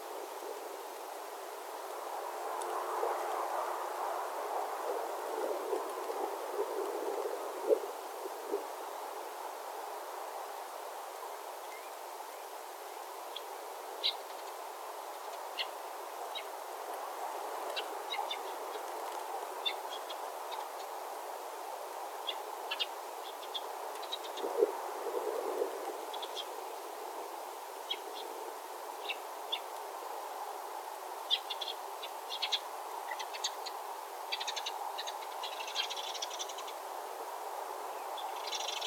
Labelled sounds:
Eurasian Tree Sparrow (Passer montanus)